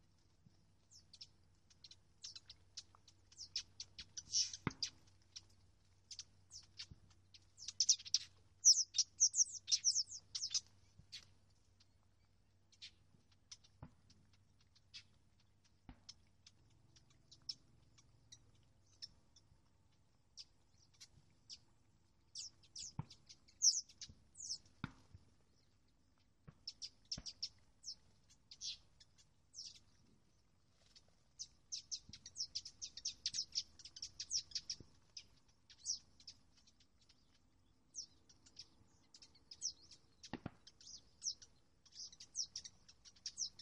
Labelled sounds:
Black-headed Weaver (Ploceus melanocephalus)